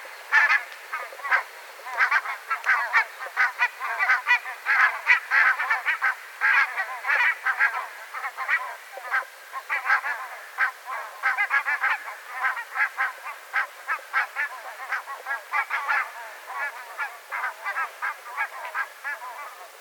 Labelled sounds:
Barnacle Goose (Branta leucopsis)
- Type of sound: flight call